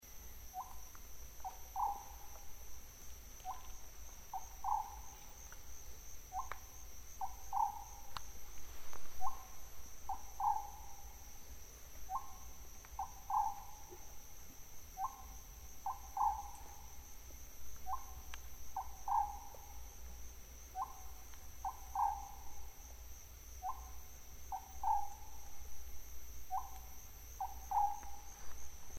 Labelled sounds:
Oriental Scops Owl (Otus sunia)
- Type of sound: call
- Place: Cotigao Wildlife Sanctuary, South Goa, Goa, India
- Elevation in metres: 550
- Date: 2017-02-18 21:00